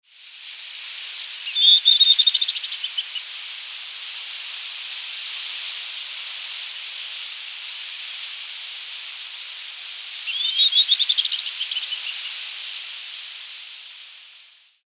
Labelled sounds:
Chilean Seaside Cinclodes (Cinclodes nigrofumosus)
- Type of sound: song
- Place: Punta de Tralca, San Antonio, V Region, Chile
- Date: 2001-08-03